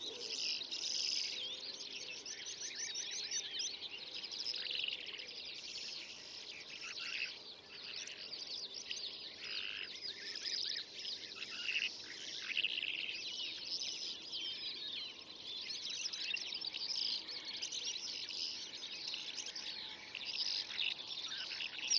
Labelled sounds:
Calandra Lark (Melanocorypha calandra)